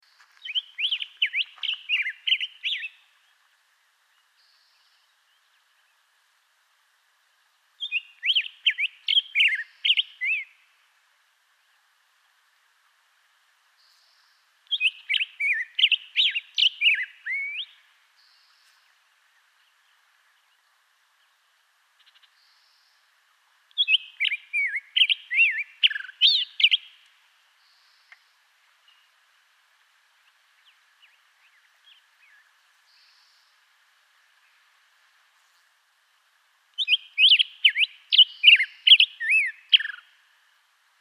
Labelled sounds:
Black-headed Grosbeak (Pheucticus melanocephalus)
- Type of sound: song
- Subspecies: maculatus
- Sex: male
- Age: adult
- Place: Mike's Sky Rancho, Sierra San Pedro Martir, Baja California, Mexico
- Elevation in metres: 1200
- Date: 2021-05-18 08:35
- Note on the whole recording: one-year-old male, singing from semi-exposed perches 10-12 m up on willow branches in the riparian; interval shortened at 0:58, extracted from the prior recording of Spotted Towhee, where a background species